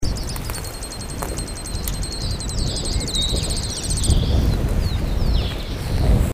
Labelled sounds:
Grassland Yellow Finch (Sicalis luteola)
- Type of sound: song
- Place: Choapa estuary, Chile
- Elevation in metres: 10
- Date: 2008-10-12 17:00